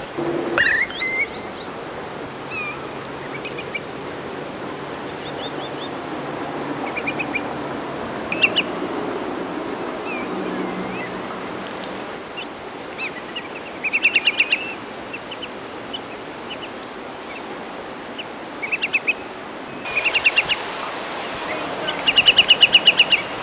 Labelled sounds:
Eurasian Whimbrel (Numenius phaeopus)